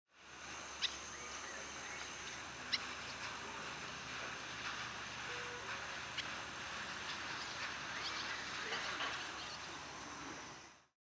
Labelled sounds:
Pacific Swallow (Hirundo tahitica)
- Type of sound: call
- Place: Golfcourse area. Fraser's Hill (Bukit Fraser), Pahang, Malaysia
- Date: 2014-05-27 17:00